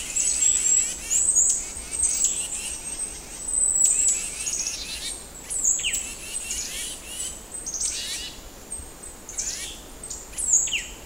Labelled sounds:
Tufted Titmouse (Baeolophus bicolor)